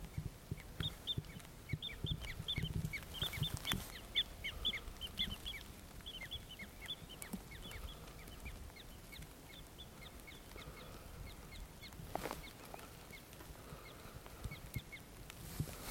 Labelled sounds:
Parrot Crossbill (Loxia pytyopsittacus)
- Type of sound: flight call
- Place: Olofssons lycka, Orrböle, Vännäs, Västerbotten County, Sweden
- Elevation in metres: 130
- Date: 2013-02-10 10:36